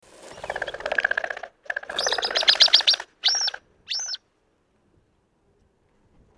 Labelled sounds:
Moorland Francolin (Scleroptila psilolaema)
- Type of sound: call
- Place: Sanetti Plateau, Ethiopia
- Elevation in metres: 4000
- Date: 2015-01-02 14:30
- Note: calls from one of a pair of birds flushing right at my feet. Habitat was very short scrub at the edge of the plateau